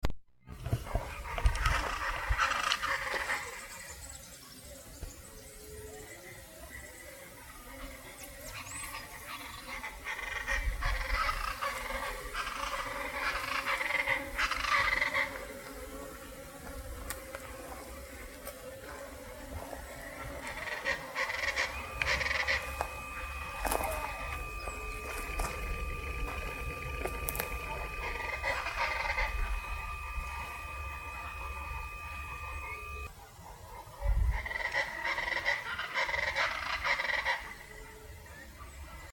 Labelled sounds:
West Mexican Chachalaca (Ortalis poliocephala)
- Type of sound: song
- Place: Oaxaca, Mexico
- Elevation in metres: 70
- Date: 2010-03-12 12:00
- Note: Selva baja caducifolioa. Aumento de volumen 5 db y reduccion de ruido con un atenuación de -59 db